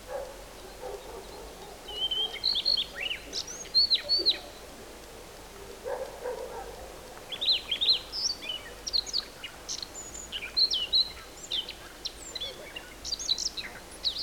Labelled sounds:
Siberian Rubythroat (Calliope calliope)
- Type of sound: song